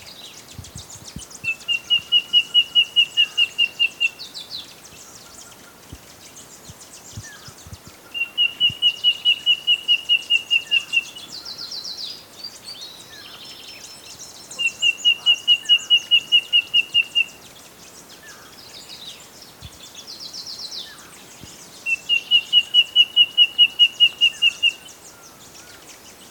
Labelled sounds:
Rufous-breasted Antpitta (Grallaricula leymebambae)
- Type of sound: song